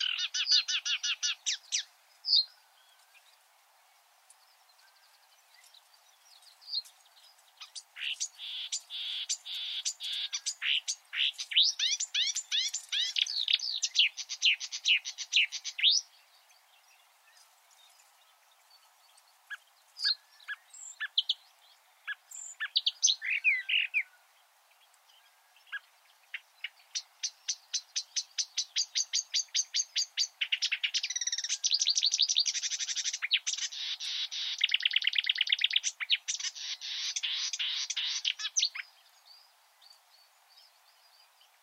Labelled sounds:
Marsh Warbler (Acrocephalus palustris)
- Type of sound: song